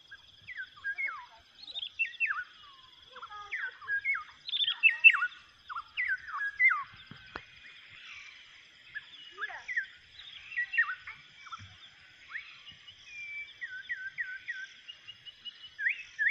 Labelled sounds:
Rüppell's Robin-Chat (Cossypha semirufa)
- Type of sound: imitation